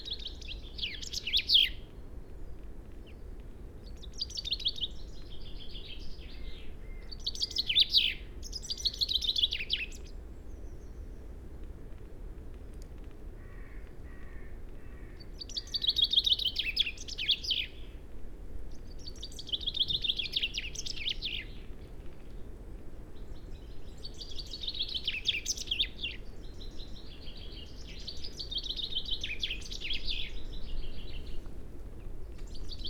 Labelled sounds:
Common Chaffinch (Fringilla coelebs)